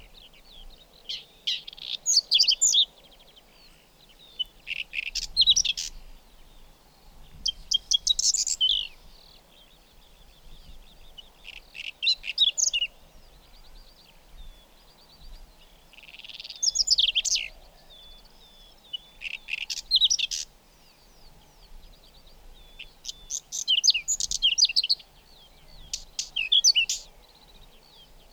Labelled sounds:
Whinchat (Saxicola rubetra)
- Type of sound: song